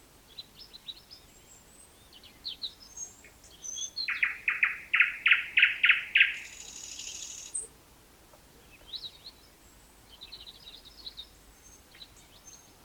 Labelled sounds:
Thrush Nightingale (Luscinia luscinia)
- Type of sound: song